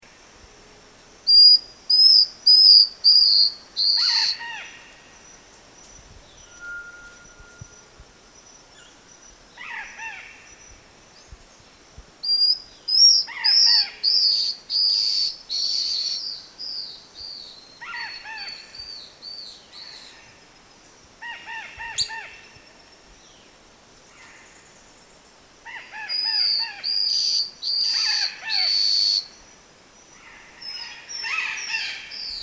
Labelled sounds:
Scaled Antbird (Drymophila squamata)
- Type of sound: call, song
- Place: Reserva Feliciano Miguel Abdala, Brazil
- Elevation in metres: 400
- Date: 2015-08-10 16:30